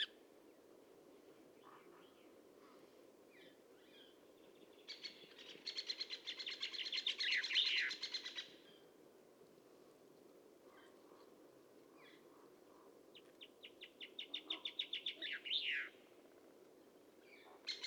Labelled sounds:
Tenerife Blue Chaffinch (Fringilla teydea)